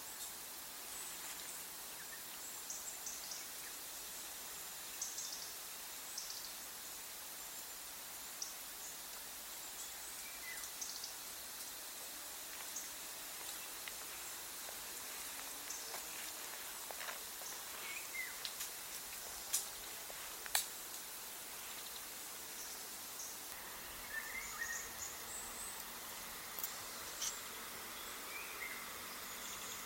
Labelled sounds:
Eurasian Golden Oriole (Oriolus oriolus)
- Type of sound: song
- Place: Margem do Rio Minho, Vila Nova de Cerveira, Viana do Castelo, Portugal
- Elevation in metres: 0
- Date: 2021-08-21 11:38